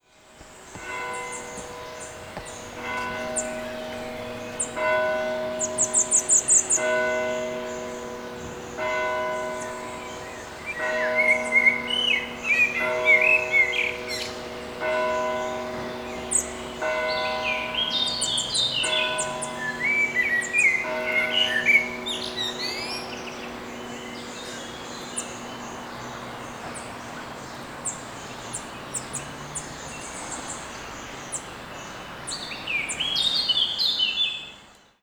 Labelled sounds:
Goldcrest (Regulus regulus)
- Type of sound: call
- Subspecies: azoricus
- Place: Furnas, São Miguel, Açores, Portugal
- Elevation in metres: 200
- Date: 2015-07-03 12:00